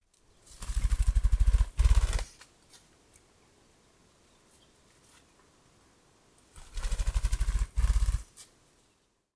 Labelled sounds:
Hazel Grouse (Tetrastes bonasia)
- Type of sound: wing flutter
- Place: Degersjön, Umeå Municipality, Västerbottens län, Sweden
- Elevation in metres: 50
- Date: 2022-03-31 05:30